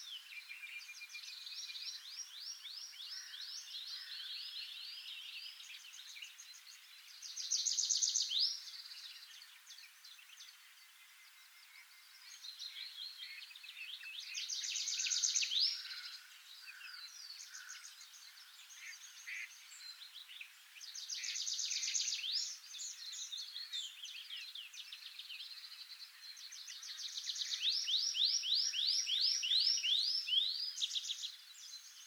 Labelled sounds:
Tree Pipit (Anthus trivialis)
- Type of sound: song